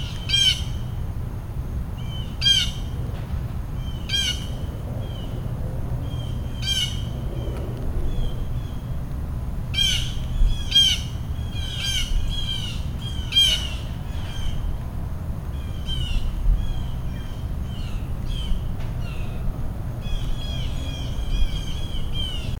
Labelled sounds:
Blue Jay (Cyanocitta cristata)
- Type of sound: song